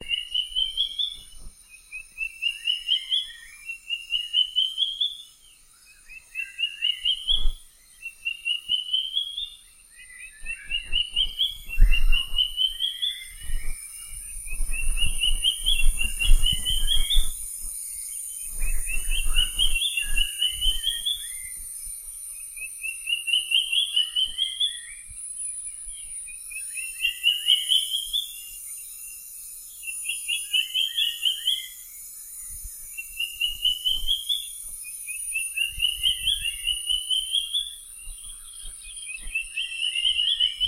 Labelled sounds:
Square-tailed Drongo-Cuckoo (Surniculus lugubris)
- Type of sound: song
- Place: Ban Krang, Kaengkrachan NP, Thailand
- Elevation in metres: 320
- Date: 2017-11-15 08:30